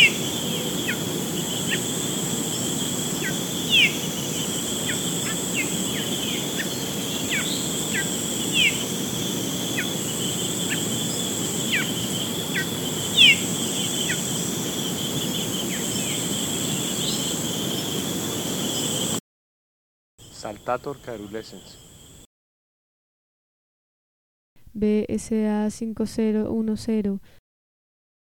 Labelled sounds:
Olivaceous Saltator (Saltator olivascens)